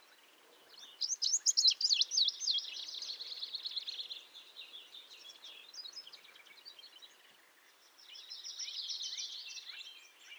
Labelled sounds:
Lazuli Bunting (Passerina amoena)
- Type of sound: song